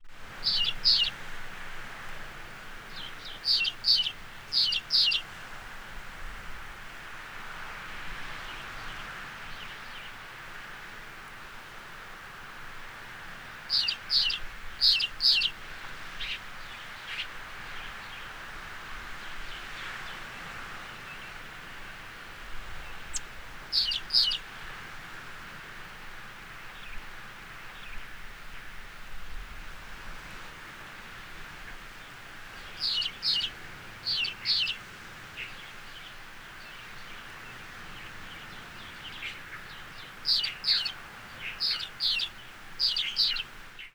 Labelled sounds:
Small Ground Finch (Geospiza fuliginosa)
- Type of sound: song
- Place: Espanola, Galapagos, Ecuador
- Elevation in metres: 120
- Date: 2024-02-27 16:21